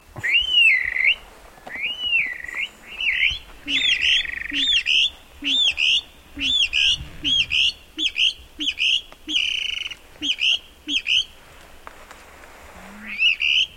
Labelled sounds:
Plumbeous Rail (Pardirallus sanguinolentus)
- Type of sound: call
- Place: Laguna Paso, Torres de Paine, Ultima Esperanza, Región de Magallanes y de la Antártica Chilena, Chile
- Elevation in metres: 100
- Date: 2017-04-07 19:05
- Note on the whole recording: Recorded at the edge of a marsh. Heard in response to playback of an austral rail recording. Equipment: Sony PCM-M10 and a Sennheiser ME67